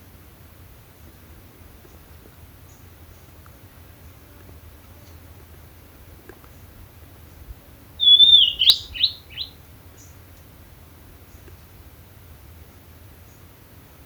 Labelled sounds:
White-throated Wren-Babbler (Napothera pasquieri)